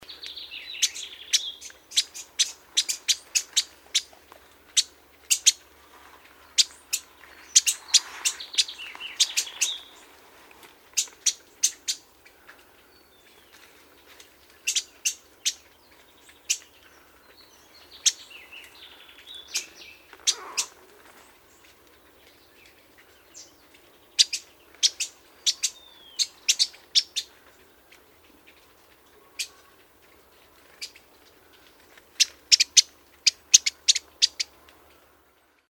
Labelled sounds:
Black-crested Warbler (Myiothlypis nigrocristata)
- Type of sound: call
- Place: Montaña del Oso, Chía, Cundinamarca, Colombia
- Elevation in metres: 3156
- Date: 2012-04-11 08:23
- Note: Montane scrub. Pair, after playback